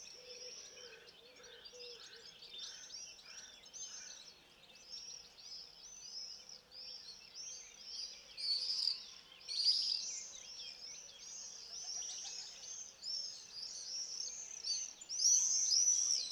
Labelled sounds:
Common Swift (Apus apus)
- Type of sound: flight call